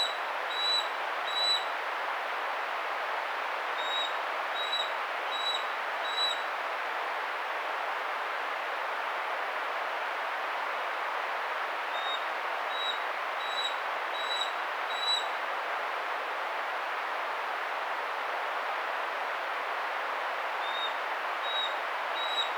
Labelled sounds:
Harris's Hawk (Parabuteo unicinctus)